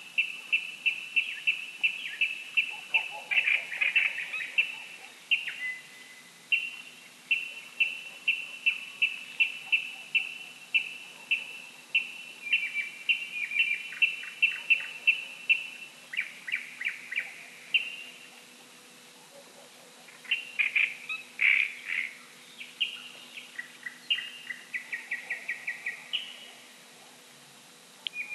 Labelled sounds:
Water Rail (Rallus aquaticus)
- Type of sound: song